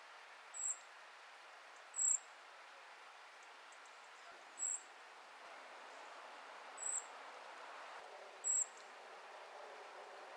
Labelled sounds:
Eurasian Treecreeper (Certhia familiaris)
- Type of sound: call
- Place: Underhill Farm, Peak National Park, Staffordshire, England, United Kingdom
- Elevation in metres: 340
- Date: 2017-11-24 11:30